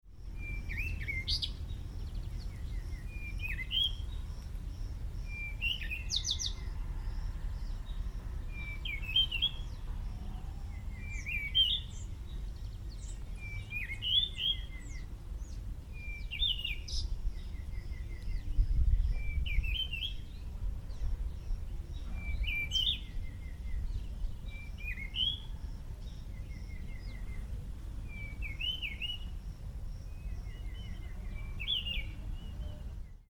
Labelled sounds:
Cape Robin-Chat (Cossypha caffra)
- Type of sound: song
- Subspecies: iolaema
- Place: Maruri, Nairobi, Kenya
- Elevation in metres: 1800
- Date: 2008-05-02 07:37